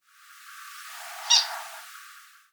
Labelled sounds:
Common Moorhen (Gallinula chloropus)
- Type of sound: call
- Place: Heide-Ruesdorfer Moor, Dithmarschen, Schleswig-Holstein, Germany
- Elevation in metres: 0
- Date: 2013-05-24 23:01
- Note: Bird calling at the begin of the night in former bogland, now with some ponds, ditches, many shrubs, trees and meadows. Highpassed because of music festival in the background. Sound trapped. There was only one call